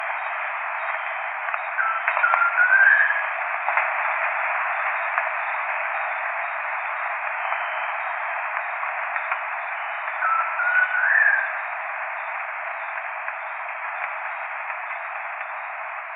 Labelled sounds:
Choco Poorwill (Nyctiphrynus rosenbergi)
- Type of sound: song
- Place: Playa de Oro, Esmeraldas Province, Ecuador
- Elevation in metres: 160
- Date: 2001-04-10 05:30